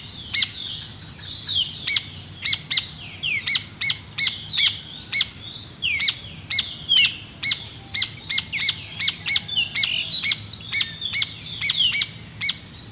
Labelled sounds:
Rufous Hornero (Furnarius rufus)
- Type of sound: alarm call